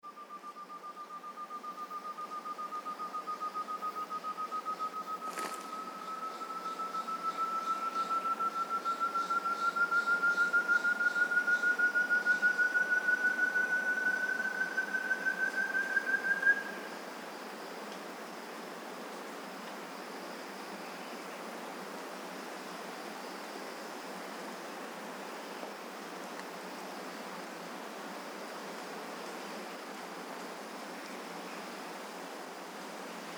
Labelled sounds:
Cryptic Antthrush (Chamaeza meruloides)
- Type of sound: song
- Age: adult
- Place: Reserva Biológica do Tinguá, Miguel Pereira, Rio de Janeiro, Brazil
- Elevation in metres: 850
- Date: 2020-11-14 12:00